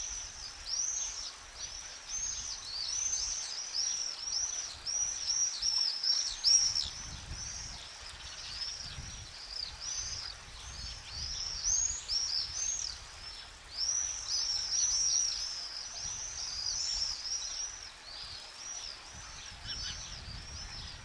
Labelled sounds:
Common Swift (Apus apus)
- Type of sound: flight call